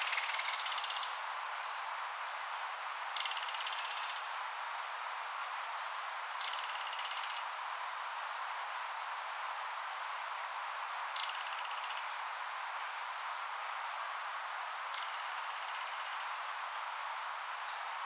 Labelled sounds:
Belted Kingfisher (Megaceryle alcyon)
- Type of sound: call
- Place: Valley Forge National Historical Park, Montgomery County, Pennsylvania, United States
- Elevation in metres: 60
- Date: 2017-01-16 13:58